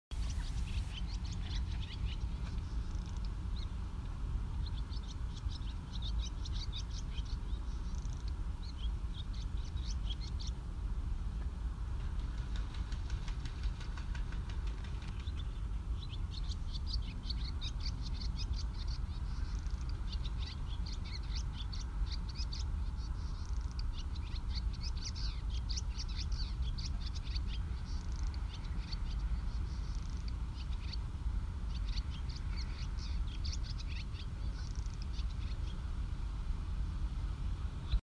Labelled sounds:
Barn Swallow (Hirundo rustica)
- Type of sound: song
- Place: Jahara pool reserve, Kuwait
- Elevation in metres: 0
- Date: 2018-03-07 14:00